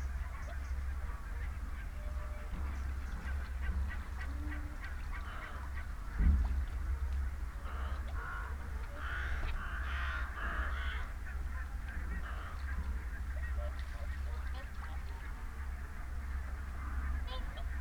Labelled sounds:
Rook (Corvus frugilegus)